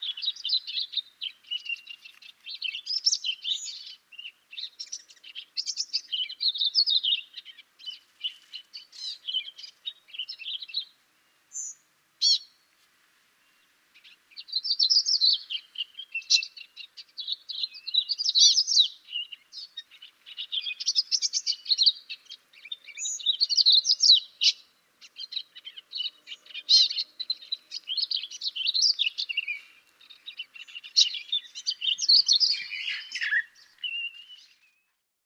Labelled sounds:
Yellow-bellied Eremomela (Eremomela icteropygialis)